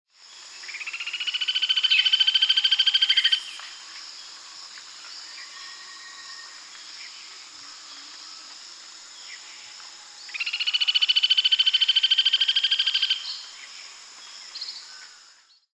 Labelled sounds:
Buff-necked Woodpecker (Meiglyptes tukki)
- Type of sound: call
- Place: Kawag Danum, Sabah, Borneo, Malaysia
- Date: 2017-02-16 08:00